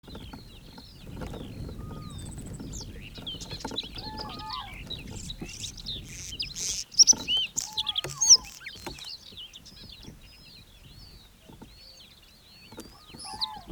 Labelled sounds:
Bluethroat (Luscinia svecica)
- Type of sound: song
- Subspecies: volgae
- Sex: male
- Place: Sursky District, Ulyanovskaya oblast', Russian Federation
- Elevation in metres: 110
- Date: 2019-05-22 06:00